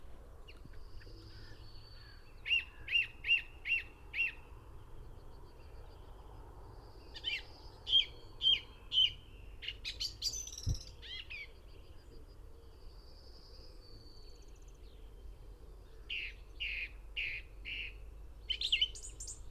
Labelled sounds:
Song Thrush (Turdus philomelos)
- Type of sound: song
- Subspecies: clarkei
- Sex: male
- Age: adult
- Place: Ryedale District (near Helperthorpe), North Yorkshire, England, United Kingdom
- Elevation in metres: 80
- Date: 2020-03-02 06:56
- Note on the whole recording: Song thrush song ... parabolic ... not filtered ... background noise